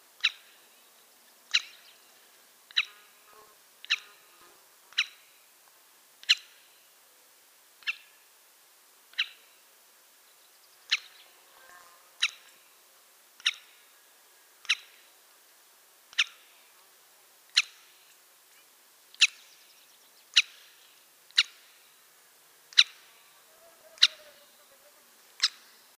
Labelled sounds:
California Thrasher (Toxostoma redivivum)
- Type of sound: call